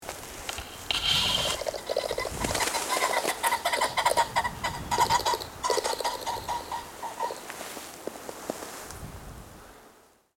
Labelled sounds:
Common Pheasant (Phasianus colchicus)
- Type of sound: call
- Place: Dordt College Prairie, Sioux, Iowa, United States
- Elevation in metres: 440
- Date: 2012-12-26 11:26
- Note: Calls and wing sounds from a male bird that was accidentally flushed